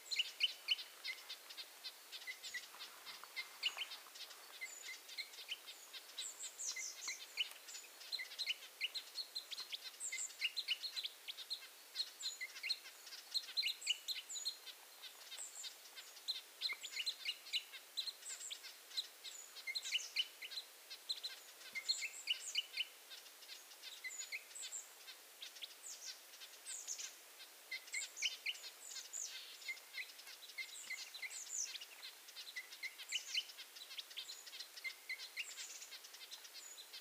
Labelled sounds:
Red Crossbill (Loxia curvirostra)